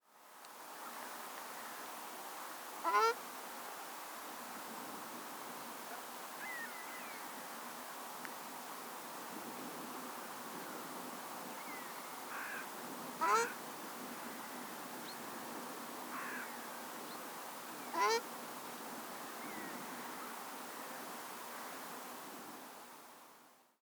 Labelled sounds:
Ruddy Shelduck (Tadorna ferruginea)
- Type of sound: call
- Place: Rankweil, Feldkirch District, Vorarlberg, Austria
- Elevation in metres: 420
- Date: 2021-11-14 14:00
- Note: pair of Ruddy Shelduck on a harvested corn field ZOOM H4n Pro, high pass filter 500-6db 300-24db